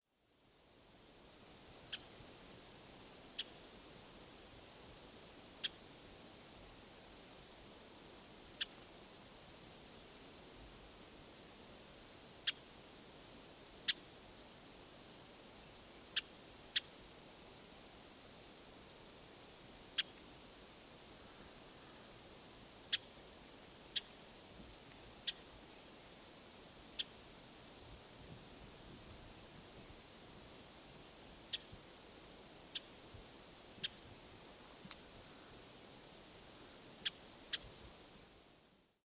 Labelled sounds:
Plain Leaf Warbler (Phylloscopus neglectus)
- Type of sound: call
- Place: Wadi Shis, Oman
- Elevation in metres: 320
- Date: 2022-02-14 07:00